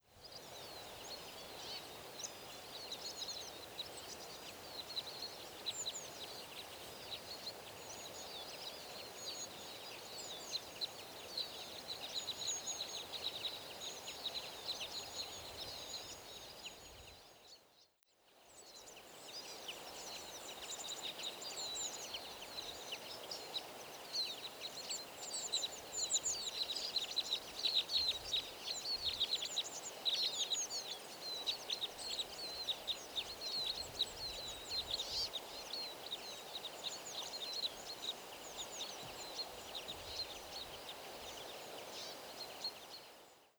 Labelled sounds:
Parrot Crossbill (Loxia pytyopsittacus)
- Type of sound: flight call
- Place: Grötvik, Halmstad Municipality, Halland County, Sweden
- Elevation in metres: 10
- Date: 2023-09-27 08:35
- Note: Mixed flock of Parrot and Common Crossbills (mostly Parrot heard) during a morning of heavy passerine migration. Flock approaches and lands in trees. Recording then cuts to take-off aas the crossbills proceed to migrate SE